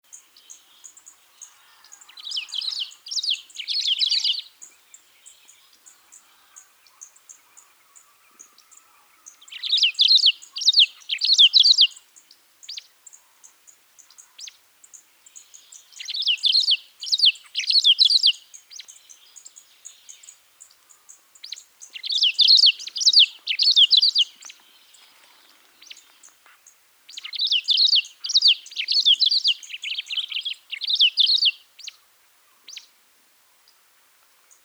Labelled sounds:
Black-throated Saltator (Saltatricula atricollis)
- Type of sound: song
- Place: Emas National Park, Goias state, Brazil
- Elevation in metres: 850
- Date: 2001-04-14 07:29